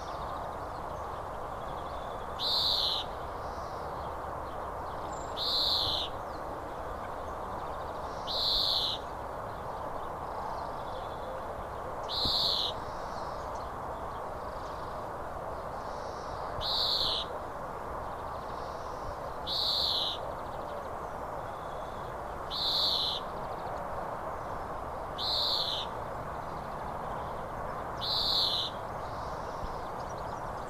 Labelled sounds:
European Greenfinch (Chloris chloris)